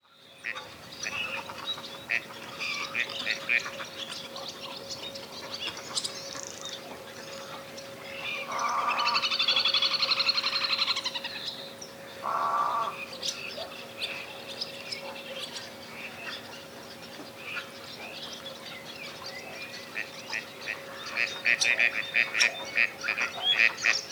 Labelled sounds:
Gadwall (Mareca strepera)
- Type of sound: call
- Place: Quelfes, Olhão, Faro, Portugal
- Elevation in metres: 0
- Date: 2022-03-25 18:04